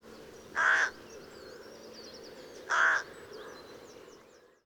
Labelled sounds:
Carrion Crow (Corvus corone)
- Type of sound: call
- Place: Kelling Heath, Norfolk, United Kingdom
- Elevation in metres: 30
- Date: 2013-07-04 06:14